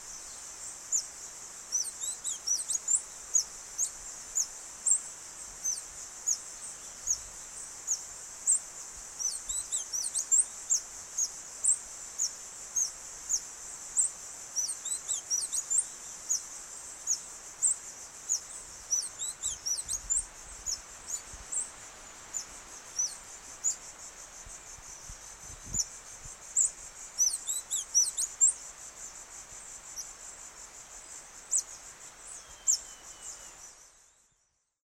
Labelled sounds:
Stripe-throated Hermit (Phaethornis striigularis)
- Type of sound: song